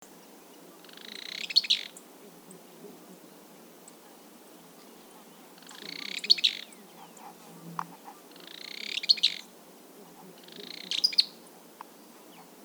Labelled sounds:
Tawny-crowned Pygmy Tyrant (Euscarthmus meloryphus)
- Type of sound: song
- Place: Água Clara, Mato Grosso do Sul, Brazil
- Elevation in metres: 320
- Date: 2013-11-08 06:30
- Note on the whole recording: FCF0839 - Fonoteca Casa da Floresta